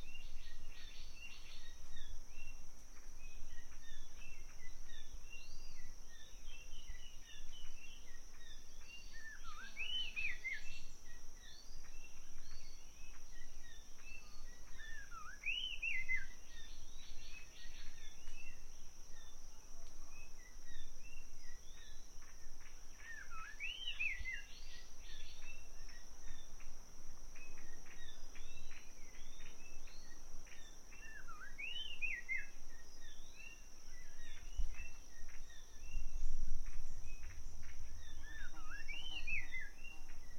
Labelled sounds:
African Hill Babbler (Sylvia abyssinica)
- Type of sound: song